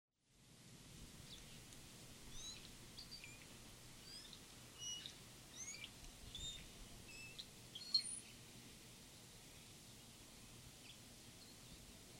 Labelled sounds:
Bronzed Cowbird (Molothrus aeneus)
- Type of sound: song
- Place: Seneca St, Tucson, Pima County, Arizona, United States
- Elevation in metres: 750
- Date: 2015-05-25 14:12